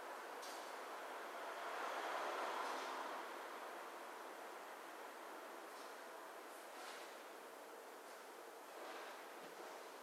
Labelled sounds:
Hooded Crow (Corvus cornix)